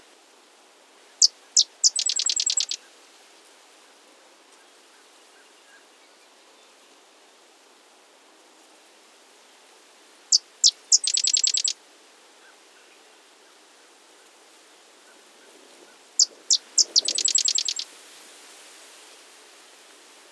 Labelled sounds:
Sedge Wren (Cistothorus stellaris)
- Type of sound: Song
- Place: Daniel Webster Wildlife Sanctuary, Marshfield, Plymouth County, Massachusetts, United States
- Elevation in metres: 20
- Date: 2010-05-27
- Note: Out of range